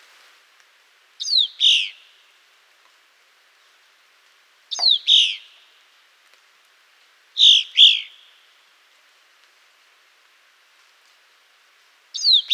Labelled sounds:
Hooded Grosbeak (Hesperiphona abeillei)